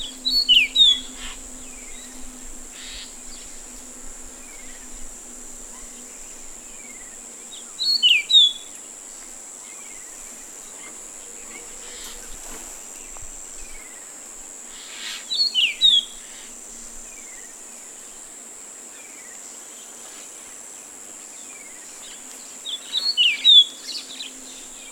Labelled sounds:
Slender-billed Babbler (Argya longirostris)
- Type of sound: song